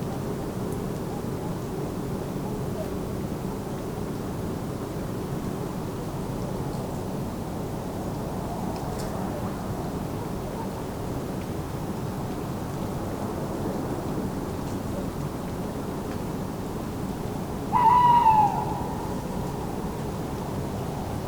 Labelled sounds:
Tawny Owl (Strix aluco)